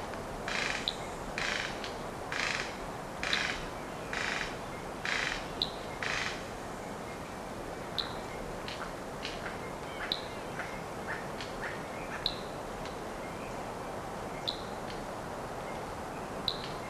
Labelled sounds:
Black-billed Mountain Toucan (Andigena nigrirostris)
- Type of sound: non vocal